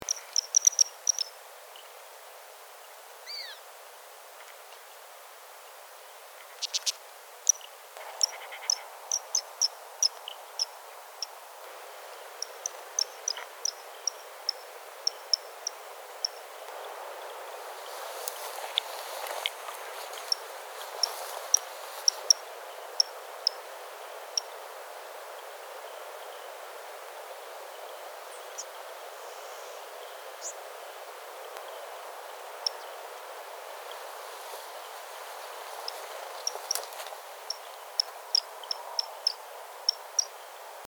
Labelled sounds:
Andean Tit-Spinetail (Leptasthenura andicola)
- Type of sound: call
- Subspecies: andicola
- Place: Ecuador Laguna Toreadora, Parque Nacional Cajas, Azuay, Ecuador
- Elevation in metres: 3900
- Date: 2007-12-15 10:20